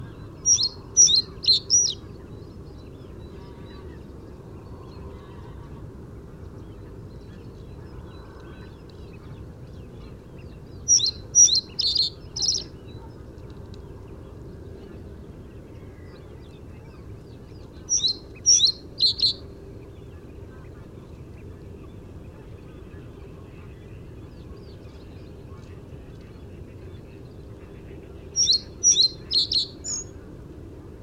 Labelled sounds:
Common Reed Bunting (Emberiza schoeniclus)
- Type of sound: song
- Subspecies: schoeniclus
- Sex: male
- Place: Montfoort, Montfoort, Utrecht, Netherlands
- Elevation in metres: 0
- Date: 2022-02-27 08:10
- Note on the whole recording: Same bird as XC704669